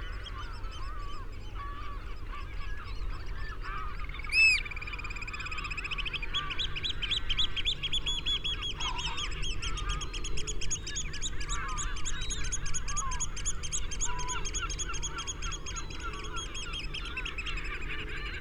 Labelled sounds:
Eurasian Oystercatcher (Haematopus ostralegus)